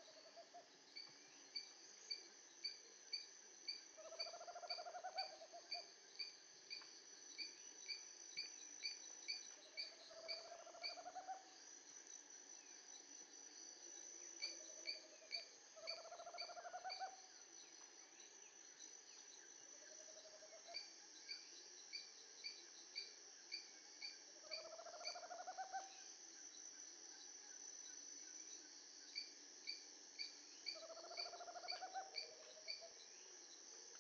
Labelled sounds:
Tropical Screech Owl (Megascops choliba)
- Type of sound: song